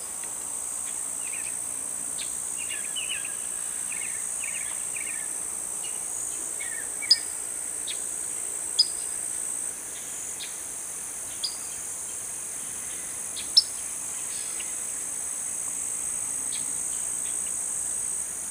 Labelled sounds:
Solitary Sandpiper (Tringa solitaria)
- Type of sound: call